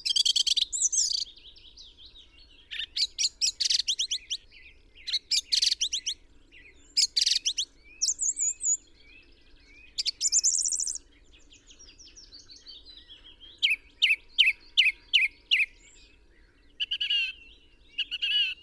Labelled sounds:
Song Thrush (Turdus philomelos)
- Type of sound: song